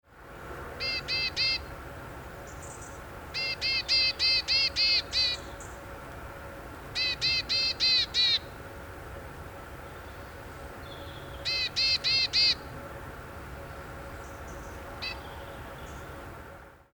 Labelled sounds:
Willow Tit (Poecile montanus)
- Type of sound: call
- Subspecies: kleinschmidti
- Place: Carlecotes Ponds, South Yorkshire, England, United Kingdom
- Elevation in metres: 340
- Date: 2021-02-01 09:05